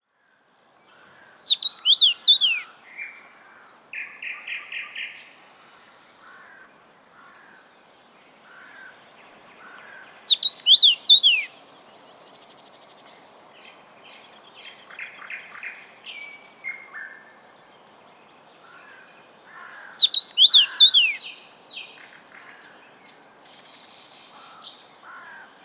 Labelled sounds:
Common Rosefinch (Carpodacus erythrinus)
- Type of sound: song
- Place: Vartiokylänlahti, Helsinki, Uusimaa, Finland
- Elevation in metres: 0
- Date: 2022-06-05 07:05